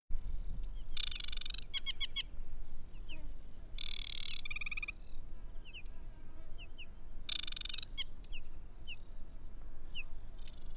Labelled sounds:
Aquatic Warbler (Acrocephalus paludicola)
- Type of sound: song
- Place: Lawki Swamp, Biebrzanski NP, Gmina Trzcianne (near Stójka), moniecki, podlaskie, Poland
- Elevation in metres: 100
- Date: 2018-06-19 21:00